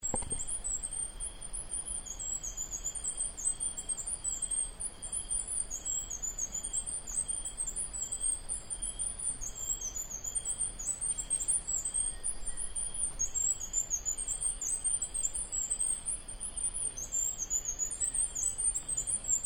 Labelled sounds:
Olive Finch (Arremon castaneiceps)
- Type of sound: song
- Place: Montezuma Peak Road, Pueblo Rico, Risaralda, W Andes - Tatama National Park, Colombia
- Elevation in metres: 1610
- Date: 2013-07-09 08:00